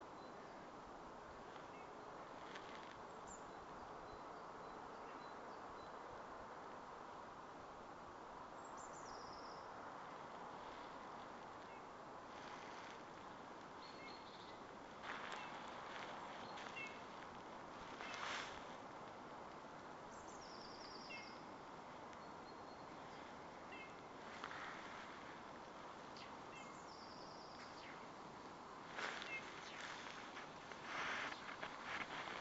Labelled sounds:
Eurasian Bullfinch (Pyrrhula pyrrhula)
- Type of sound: call
- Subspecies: pyrrhula
- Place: Cheboksary, gorod Cheboksary, Chuvashia, Russian Federation
- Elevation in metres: 170
- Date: 2013-03-23 10:00